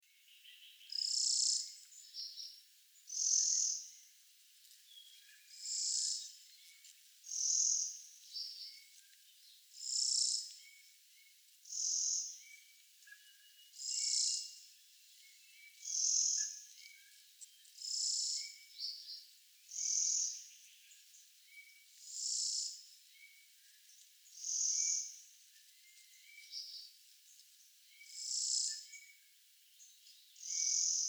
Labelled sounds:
Crescent-chested Warbler (Oreothlypis superciliosa)
- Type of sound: song
- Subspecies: sodalis
- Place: Reserva Ecológica Sierra de San Juan--La Noria, Nayarit, Mexico
- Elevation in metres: 1300
- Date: 2019-04-25 12:04